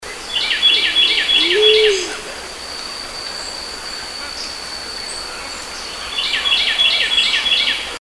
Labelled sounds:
Carolina Wren (Thryothorus ludovicianus)
- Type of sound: song
- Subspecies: albinucha
- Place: Guatemala Tikal National Park, old airstrip, Peten, Guatemala
- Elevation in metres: 240
- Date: 2013-03-11 07:30